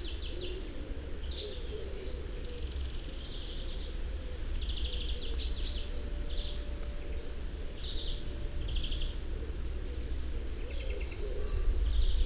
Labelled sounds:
Spotted Flycatcher (Muscicapa striata)
- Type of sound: call